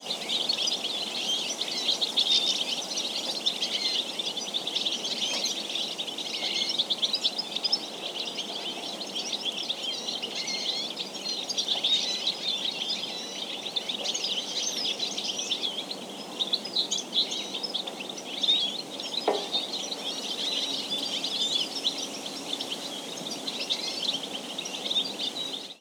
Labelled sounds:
European Goldfinch (Carduelis carduelis)
- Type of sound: call
- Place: La Peña, Andalucía, Spain
- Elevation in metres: 60
- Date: 2017-09-19 12:00